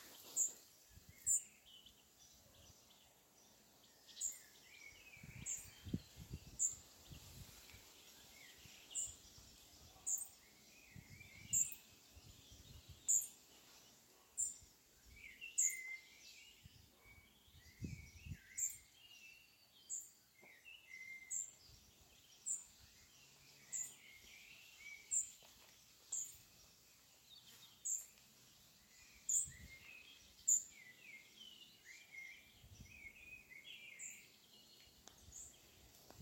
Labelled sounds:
Mediterranean Flycatcher (Muscicapa tyrrhenica)
- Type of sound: call
- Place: Rogliano, Haute-Corse, Corse, France
- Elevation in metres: 10
- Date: 2019-05-20 14:30